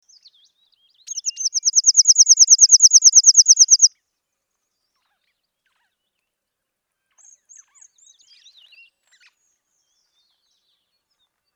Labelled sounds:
Mouse-colored Penduline Tit (Anthoscopus musculus)
- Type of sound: song
- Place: Awash National Park, Ethiopia
- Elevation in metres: 1000
- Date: 2014-12-25 10:20
- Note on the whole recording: natural vocalization; song at very close range from a bird moving at eye level through fairly open thornscrub and grassland